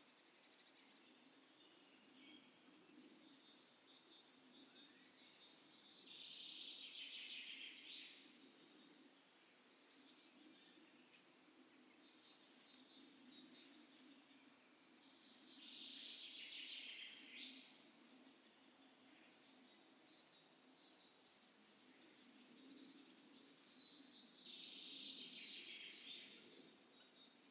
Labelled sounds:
Short-toed Treecreeper (Certhia brachydactyla)
- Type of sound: song